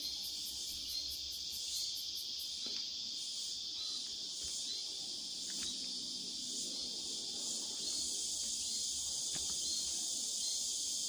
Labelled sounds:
Glossy Black Cockatoo (Calyptorhynchus lathami)
- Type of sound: begging call